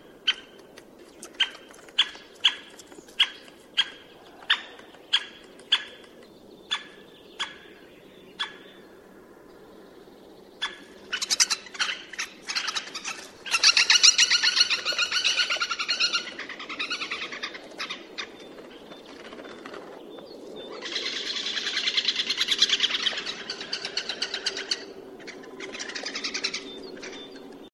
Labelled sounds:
White-backed Woodpecker (Dendrocopos leucotos)
- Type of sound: Call